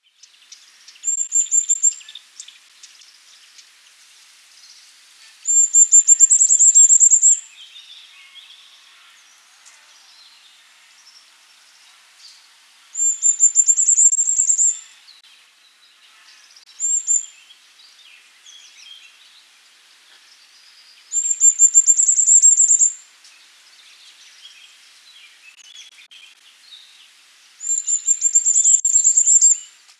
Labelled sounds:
Common Firecrest (Regulus ignicapilla)
- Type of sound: song
- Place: Costa del Sol (near Benahavís), Málaga, Andalucía, Spain
- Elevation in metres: 200
- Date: 2016-03-23 09:00